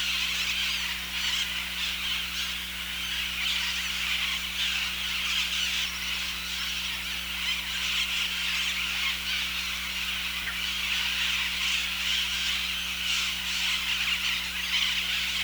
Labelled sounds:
Blue-crowned Parakeet (Thectocercus acuticaudatus)
- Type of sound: flight call